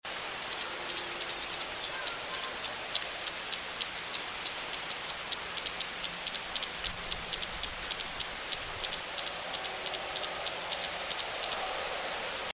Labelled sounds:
Neddicky (Cisticola fulvicapilla)
- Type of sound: call
- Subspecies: hallae
- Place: Antenna Road, 20km before Rundu on B8, Namibia
- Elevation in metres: 1200
- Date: 2009-11-22 16:02